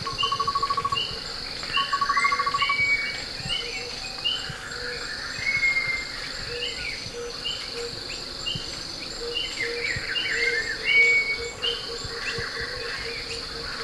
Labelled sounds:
Tanzanian Illadopsis (Illadopsis distans)